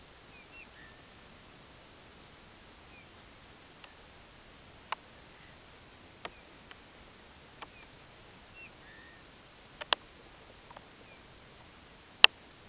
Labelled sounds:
Eurasian Bullfinch (Pyrrhula pyrrhula)
- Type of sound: song
- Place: Chapelle-des-Bois, Doubs, Bourgogne-Franche-Comté, France
- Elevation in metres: 1200
- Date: 2020-12-30 08:00